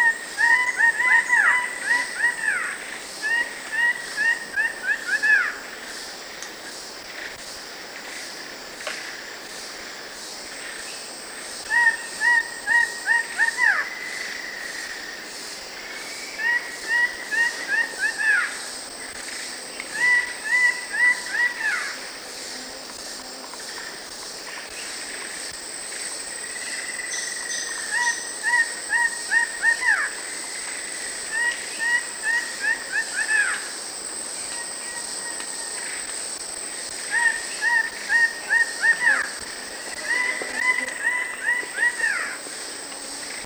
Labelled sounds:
Mouse-colored Antshrike (Thamnophilus murinus)